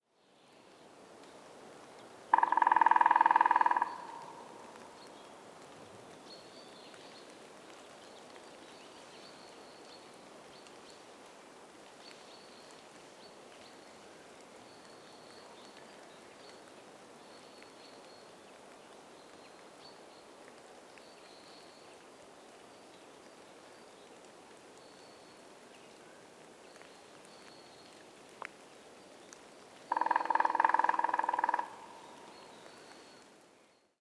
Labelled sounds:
Grey-headed Woodpecker (Picus canus)
- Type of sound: drumming
- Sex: female
- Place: Gmina Suszec (near Kobiór), Powiat pszczyński, Śląskie, Poland
- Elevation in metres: 260
- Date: 2021-03-14 13:16
- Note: The same bird as XC628962. Mixed forest, ME 66, ZOOM H5. Windy